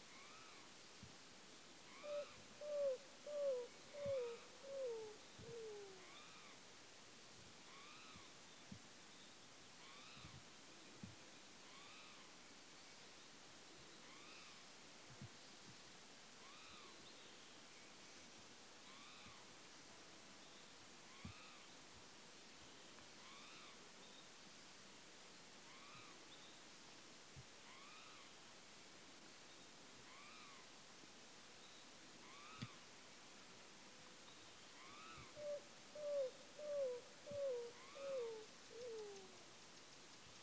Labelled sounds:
Greater Roadrunner (Geococcyx californianus)
- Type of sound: song
- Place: Bill Williams River NWR, Arizona, United States
- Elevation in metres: 150
- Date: 2019-02-19 10:20